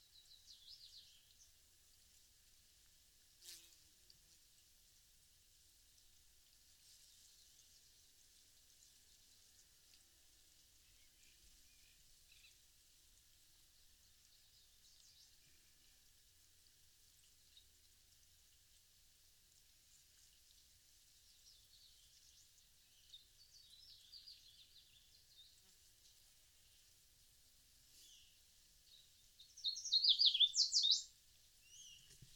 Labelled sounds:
Mangrove Warbler (Setophaga petechia)
- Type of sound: song